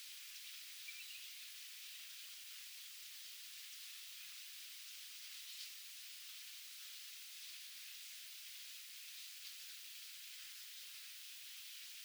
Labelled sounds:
Vermilion Flycatcher (Pyrocephalus obscurus)